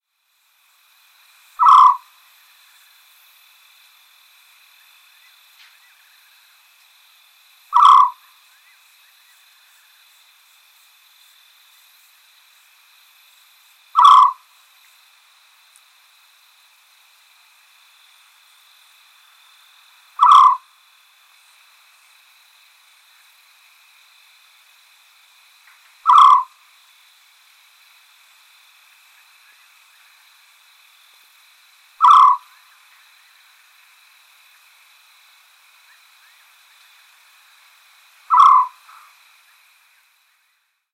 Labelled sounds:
African Scops Owl (Otus senegalensis)
- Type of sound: call
- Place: Near Port Alfred, Eastern Cape, South Africa
- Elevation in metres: 90
- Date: 2017-09-04 18:32
- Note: Calling from within canopy of a tree near a farm house